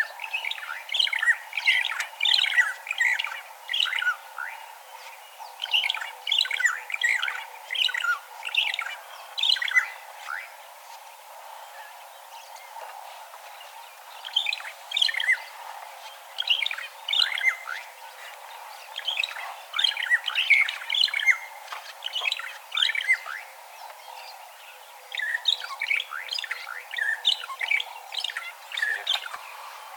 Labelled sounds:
Magpie Shrike (Urolestes melanoleucus)
- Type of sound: song